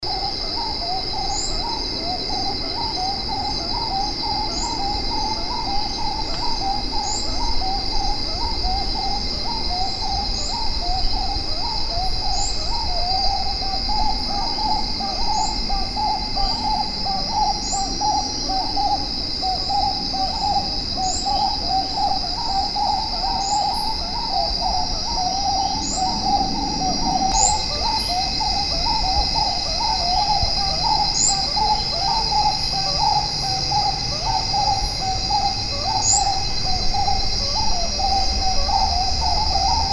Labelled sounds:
Marbled Wood Quail (Odontophorus gujanensis)
- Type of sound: call
- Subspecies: marmoratus
- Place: Altos del Torreón, Altos de Cerro Azul20, Panama
- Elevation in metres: 800
- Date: 2014-08-30 18:00